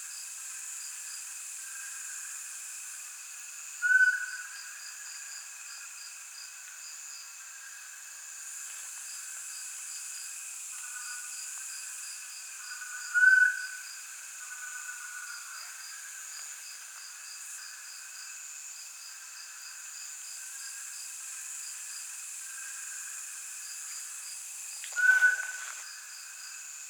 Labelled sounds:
Sulawesi Scops Owl (Otus manadensis)
- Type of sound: call